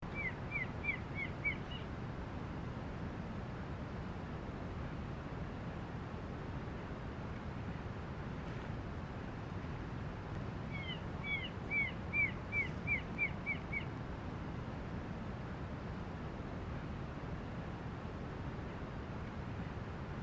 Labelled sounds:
Rufous-capped Antshrike (Thamnophilus ruficapillus)
- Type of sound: song
- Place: choquetanga, Bolivia
- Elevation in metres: 3200
- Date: 2022-02-08 08:30